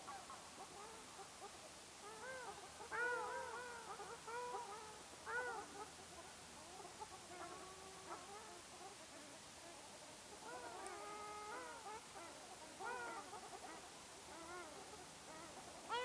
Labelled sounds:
Ruddy Shelduck (Tadorna ferruginea)
- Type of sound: call